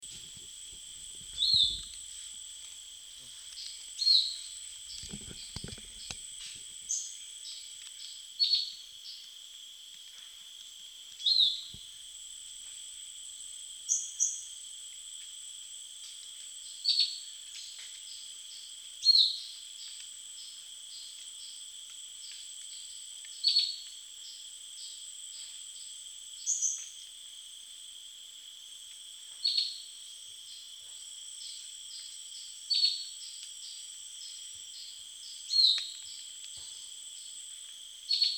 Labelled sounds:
Dot-winged Antwren (Microrhopias quixensis)
- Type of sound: song
- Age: adult
- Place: PN Virua, Roraima, Brazil
- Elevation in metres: 60
- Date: 2022-01-08 14:41